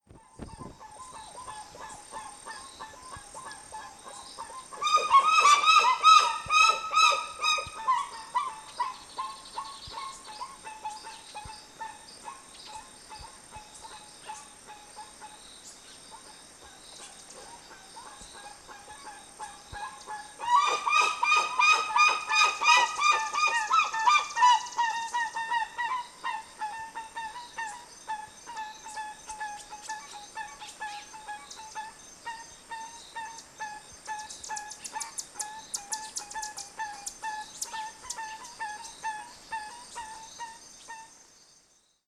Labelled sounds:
Crested Guan (Penelope purpurascens)
- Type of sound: song
- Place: Esquipulas, Quepos. Puntarenas, Costa Rica
- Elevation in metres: 260
- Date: 2019-07-04 16:30